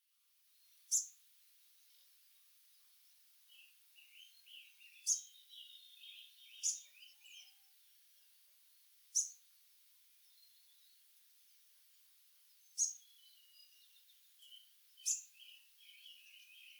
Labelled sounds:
Black-throated Sunbird (Aethopyga saturata)
- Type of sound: call
- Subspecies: ochra
- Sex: male
- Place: Ban Tôm, Bolaven Plateau, Champasak, Laos
- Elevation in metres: 1300
- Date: 2022-01-29 06:40